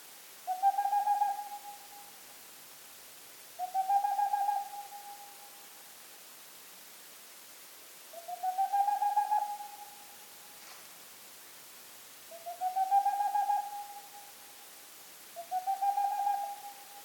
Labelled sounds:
Boreal Owl (Aegolius funereus)
- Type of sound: song